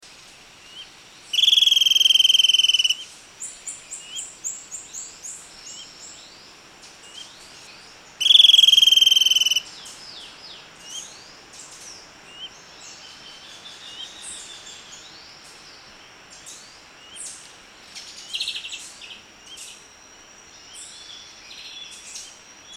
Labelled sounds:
Sapayoa (Sapayoa aenigma)
- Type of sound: song
- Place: Ibe Igar Trail, Nusagandi, Panama Province, Panama
- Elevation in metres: 100
- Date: 2013-03-16 11:45
- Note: natural vocalization; song from a single bird moving with a large mixed flock through the understory of dense primary forest